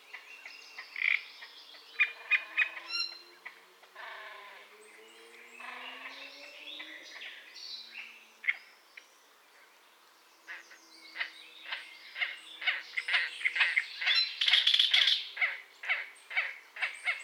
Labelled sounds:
Great Reed Warbler (Acrocephalus arundinaceus)